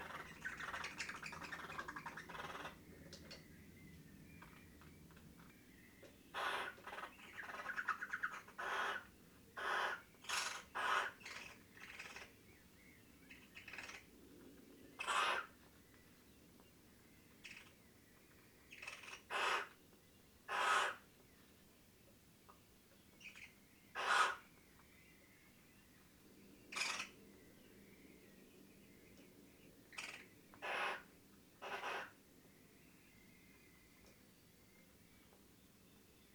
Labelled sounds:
Western Barn Owl (Tyto alba)